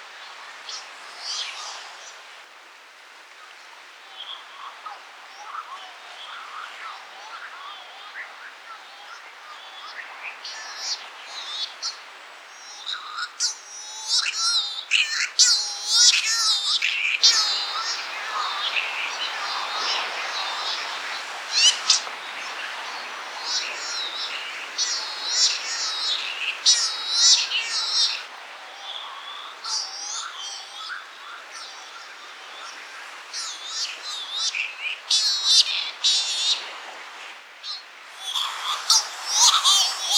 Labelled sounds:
Scopoli's Shearwater (Calonectris diomedea)